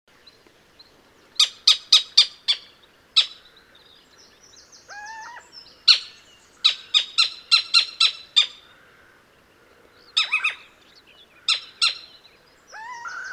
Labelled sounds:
Little Owl (Athene noctua)
- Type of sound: alarm call, song
- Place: Broomley, Northumberland, United Kingdom
- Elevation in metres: 90
- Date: 2013-07-08 05:27